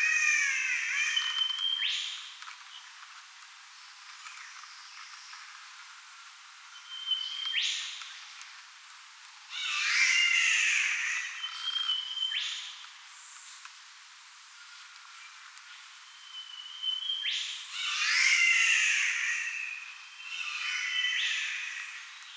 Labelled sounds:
Green Catbird (Ailuroedus crassirostris)